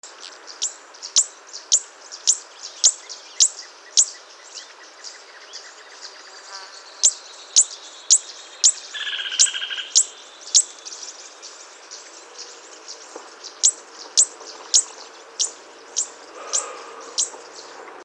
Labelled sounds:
Sparkling Violetear (Colibri coruscans)
- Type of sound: song
- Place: rd Mollepata--Salcantay, Provincia de Anta, Cuzco, Peru
- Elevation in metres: 3400
- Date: 2018-06-02 07:07
- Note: The regular song from perch